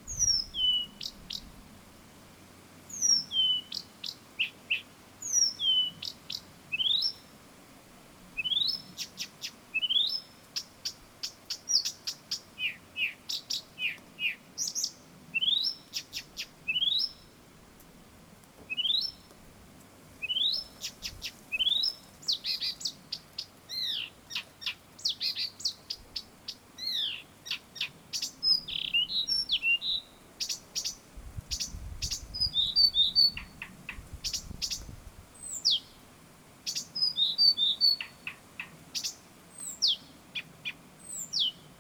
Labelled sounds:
Blyth's Reed Warbler (Acrocephalus dumetorum)
- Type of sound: song